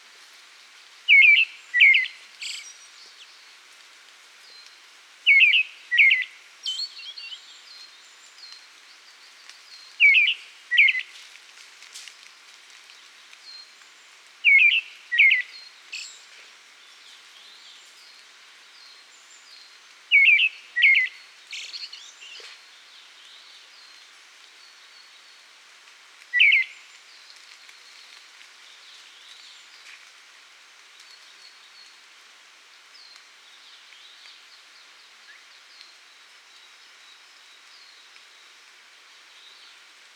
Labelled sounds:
Eyebrowed Thrush (Turdus obscurus)
- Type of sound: song